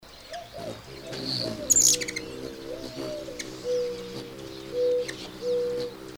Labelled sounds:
Black-chinned Hummingbird (Archilochus alexandri)
- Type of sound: call, chase call
- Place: Portal, Arizona, United States
- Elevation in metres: 1400
- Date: 2013-04-18 07:07
- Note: once standard chase/interaction call at a food source (feeder)